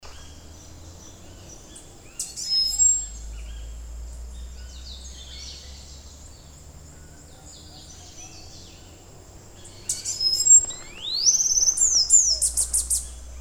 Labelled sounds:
Slate-colored Seedeater (Sporophila schistacea)
- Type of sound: song
- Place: Rincon, Osa, Puntarenas, Costa Rica
- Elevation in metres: 10
- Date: 2011-01-15 08:02
- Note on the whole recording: Tangled vegetation, near mangroves. Individual perched approx. 5m height